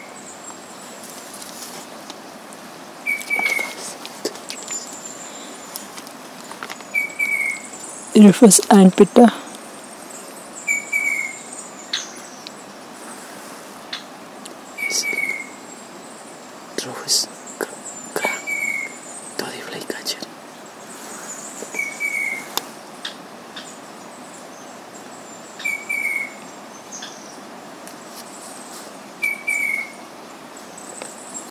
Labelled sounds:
Equatorial Antpitta (Grallaria saturata)
- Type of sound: song